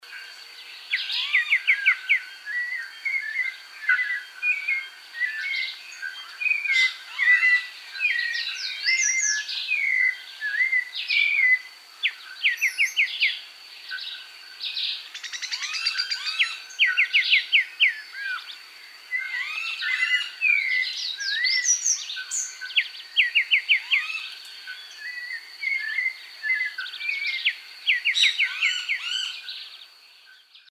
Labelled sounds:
White-necked Thrush (Turdus albicollis)
- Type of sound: song
- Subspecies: albicollis
- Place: Estrada da Graciosa, Paraná state, Brazil
- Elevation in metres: 875
- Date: 2002-12-02 08:24